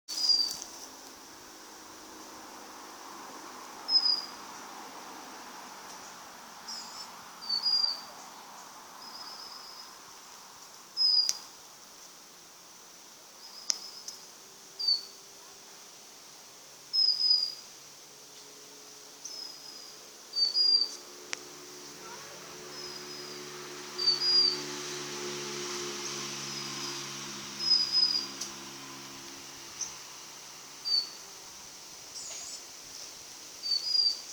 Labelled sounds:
Scrub Euphonia (Euphonia affinis)
- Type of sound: call
- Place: Parque Arqueológico Ruinas de Copán, Copán Ruinas, Copán, Honduras
- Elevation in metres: 600
- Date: 2014-12-29 12:00
- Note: ID updated. Originally posted as Y.T. Euphonia